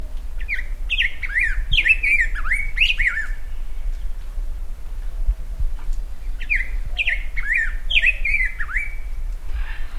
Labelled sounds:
Yellow Grosbeak (Pheucticus chrysopeplus)
- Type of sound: song
- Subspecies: chrysopeplus
- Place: tecomavaca, LA Cañada, Oaxaca, Mexico
- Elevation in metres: 800
- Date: 2009-06-27